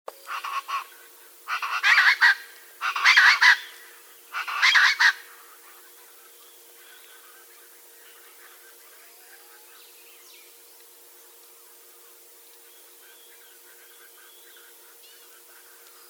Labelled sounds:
Chaco Chachalaca (Ortalis canicollis)
- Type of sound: song
- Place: Estancia Perforacion, Santa Cruz dept., Bolivia
- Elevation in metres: 480
- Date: 2001-09-27 06:30
- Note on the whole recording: Natural chorus from a pair (probably involving the bird from XC151219) in low shrub chaco habitat